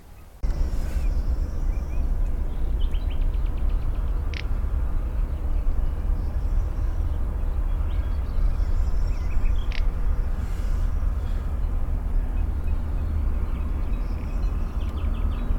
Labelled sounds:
Little Bustard (Tetrax tetrax)
- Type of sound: song
- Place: Loiri Olbia, Sardinia, Italy
- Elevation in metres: 10
- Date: 2009-05-04 08:00